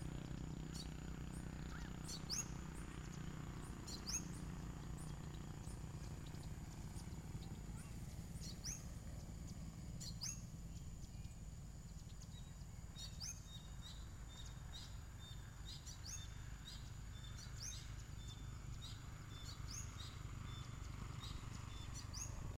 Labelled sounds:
Olive-backed Sunbird (Cinnyris jugularis)
- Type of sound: call
- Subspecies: plateni
- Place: Sikeli, Kabaena Island, South East Sulawesi, Indonesia
- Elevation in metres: 10
- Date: 2016-06-18 07:00